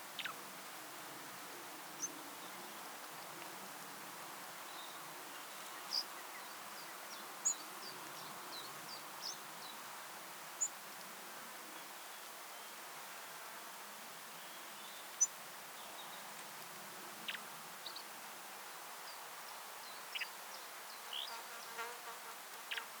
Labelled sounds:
Dunnock (Prunella modularis)
- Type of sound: alarm call